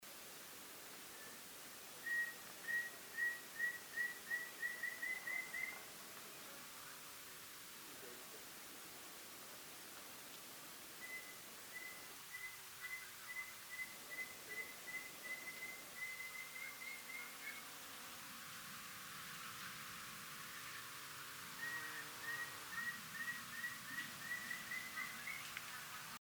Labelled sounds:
Chestnut-naped Antpitta (Grallaria nuchalis)
- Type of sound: song
- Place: Reserva Natural Herederos del Planeta El Encano, Colombia
- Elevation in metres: 2800
- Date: 2014-04-06 11:30
- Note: Bosque secundario en regeneración en Humedal de La Cocha